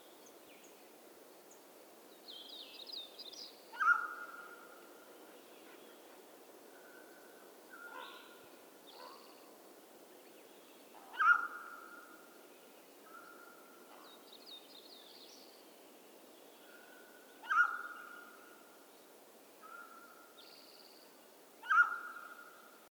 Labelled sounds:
Mountain Quail (Oreortyx pictus)
- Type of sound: song